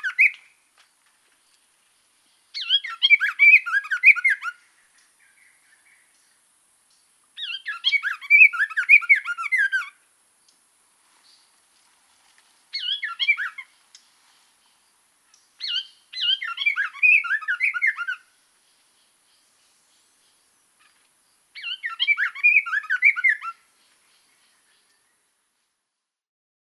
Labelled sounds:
African Hill Babbler (Sylvia abyssinica)
- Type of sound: song